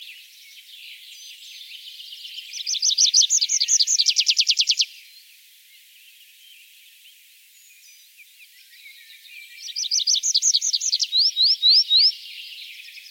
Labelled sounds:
Tree Pipit (Anthus trivialis)
- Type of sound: song
- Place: Habkern, Interlaken District, Canton of Bern, Switzerland
- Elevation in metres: 1600
- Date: 2015-06-07 08:00